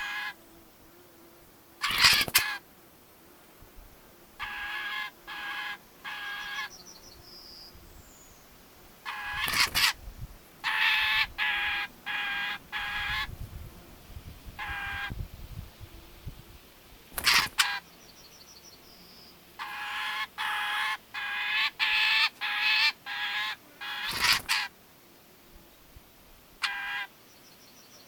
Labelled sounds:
Barred Warbler (Curruca nisoria)
- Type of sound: alarm call